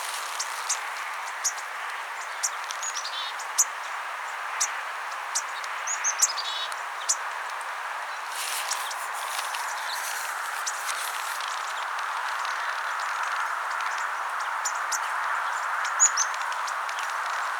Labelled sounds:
American Bushtit (Psaltriparus minimus)
- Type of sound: call
- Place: Parker, Douglas County, Colorado, United States
- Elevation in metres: 1800
- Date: 2018-01-20 14:40
- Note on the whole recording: Flock in willows along creek. Recording high-pass filtered